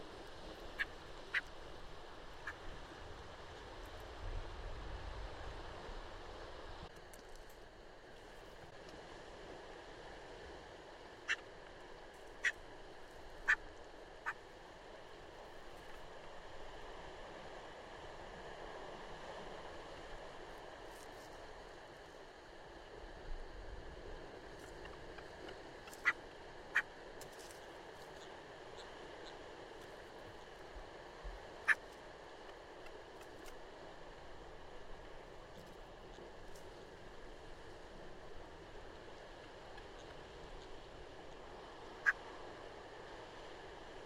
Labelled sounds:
Brown Booby (Sula leucogaster)
- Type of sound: call
- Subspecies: brewsteri
- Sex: male
- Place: isla larga, PN Marietas, Nayarit, Mexico
- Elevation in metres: 10
- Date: 2016-09-16 17:30
- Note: wildtronics mono amplified DR05